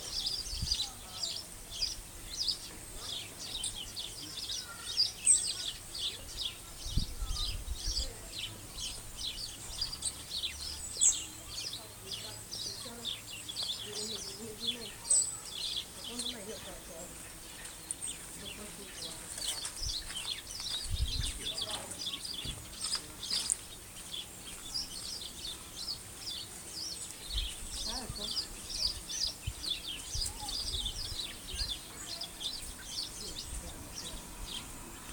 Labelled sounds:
Spanish Sparrow (Passer hispaniolensis)
- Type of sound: call, song
- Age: adult
- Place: Domus de Maria (near Chia), Province of South Sardinia, Sardinia, Italy
- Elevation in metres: 0
- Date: 2023-10-09 14:42